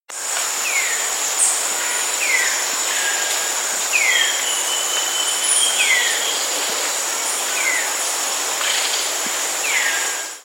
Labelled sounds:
Fasciated Antshrike (Cymbilaimus lineatus)
- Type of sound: call
- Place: Roura, Beauséjour, French Guiana
- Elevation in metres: 110
- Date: 2019-09-15 10:30